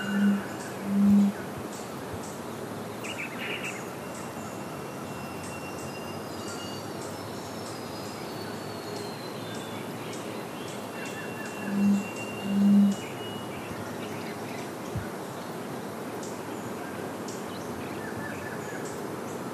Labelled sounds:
Red-ruffed Fruitcrow (Pyroderus scutatus)
- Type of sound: song